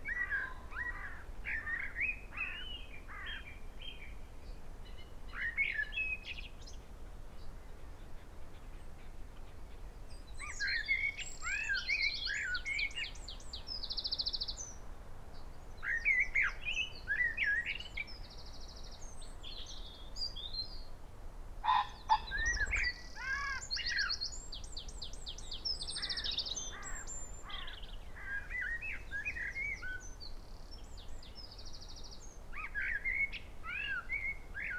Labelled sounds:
Common Blackbird (Turdus merula)
- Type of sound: song